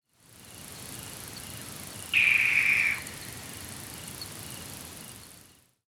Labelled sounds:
Eastern Barn Owl (Tyto javanica)
- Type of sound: call
- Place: Paroo Darling National Park, New South Wales, Australia
- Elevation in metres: 120
- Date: 2021-10-01 22:30